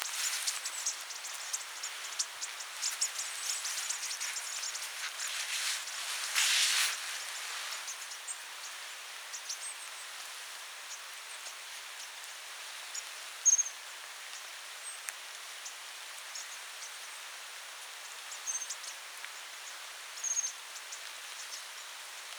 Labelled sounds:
American Bushtit (Psaltriparus minimus)
- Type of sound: call
- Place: Gray Rock Trail, Larimer County, Colorado, United States
- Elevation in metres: 1800
- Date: 2018-01-22 10:45
- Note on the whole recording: Gordon Creek Canyon along Grey Rock Trail #946, about a mile from trailhead parking area on Hwy 14. Recording high-pass filtered. Several call types from a flock of 9 bushtits